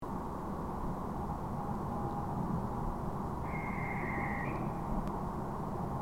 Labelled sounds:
Western Barn Owl (Tyto alba)
- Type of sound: call
- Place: Herford, Mozartstraße (near Herford), Detmold, Nordrhein-Westfalen, Germany
- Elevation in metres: 100
- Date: 2022-10-12 03:30